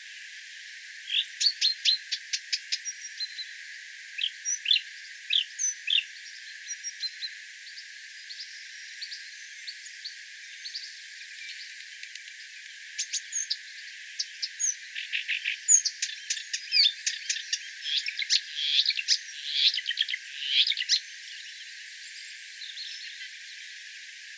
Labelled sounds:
Marsh Warbler (Acrocephalus palustris)